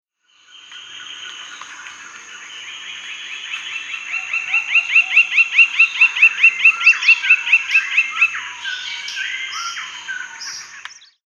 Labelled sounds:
Lineated Woodpecker (Dryocopus lineatus)
- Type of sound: song
- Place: Carara NP area, Puntarenas, Costa Rica
- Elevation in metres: 10
- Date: 2010-03-23 07:00